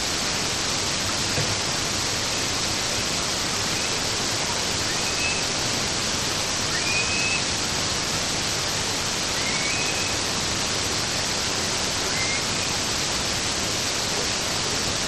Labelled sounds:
Himalayan Monal (Lophophorus impejanus)
- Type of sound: call
- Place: Munsyari, Pithoragarh, Uttarakhand, India
- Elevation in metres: 2550
- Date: 2017-02-26 18:28